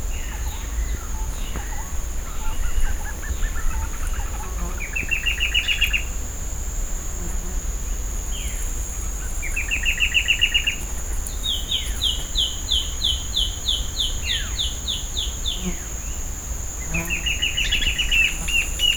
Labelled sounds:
Bare-crowned Antbird (Gymnocichla nudiceps)
- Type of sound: song